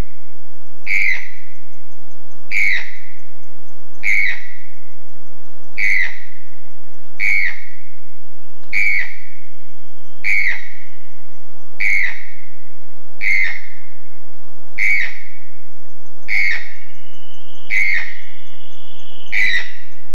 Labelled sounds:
Channel-billed Toucan (Ramphastos vitellinus)
- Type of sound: song